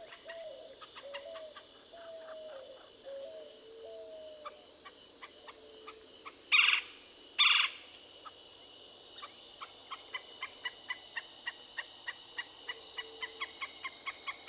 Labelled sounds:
Golden-fronted Woodpecker (Melanerpes aurifrons)
- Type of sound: call